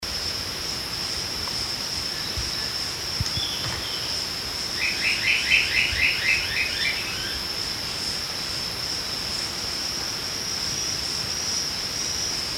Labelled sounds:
Brown-billed Scythebill (Campylorhamphus pusillus)
- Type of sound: call
- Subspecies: pusillus
- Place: Morona-Santiago: w-slope Cord. de Cutucú, Ecuador
- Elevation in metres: 1600
- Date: 2002-08-19 09:50